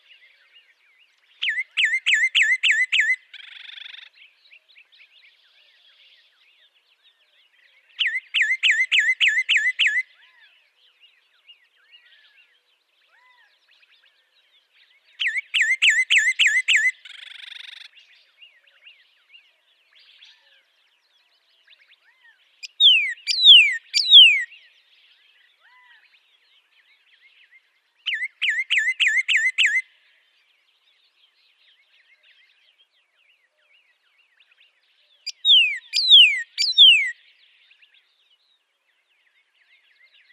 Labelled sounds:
Pyrrhuloxia (Cardinalis sinuatus)
- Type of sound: song